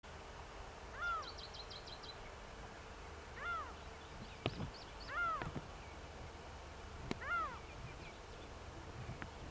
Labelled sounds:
Slaty-backed Gull (Larus schistisagus)
- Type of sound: flight call
- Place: Noglikskiy Rayon, Sakhalin Oblast, Russian Federation
- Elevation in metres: 10
- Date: 2018-07-19 08:00